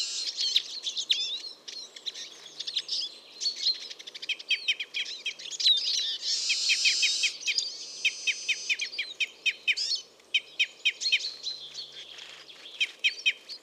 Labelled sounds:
Red Crossbill (Loxia curvirostra)